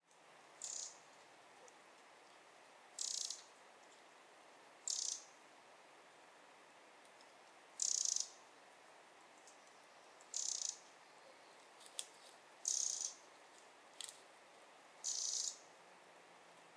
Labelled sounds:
Eurasian Wren (Troglodytes troglodytes)
- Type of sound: call
- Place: Stolowe Mts NP (near Radków), Kłodzko County, Lower Silesian Voivodeship, Poland
- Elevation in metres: 500
- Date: 2024-02-29 17:00
- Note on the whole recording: long record